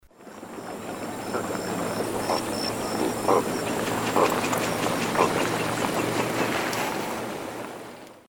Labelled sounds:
Neotropic Cormorant (Nannopterum brasilianum)
- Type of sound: flight call
- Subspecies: brasilianum
- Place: Manabí: La Segua marsh (Chone lakes), Ecuador
- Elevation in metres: 20